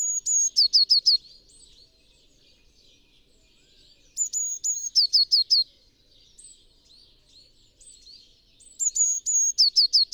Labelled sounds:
Eurasian Blue Tit (Cyanistes caeruleus)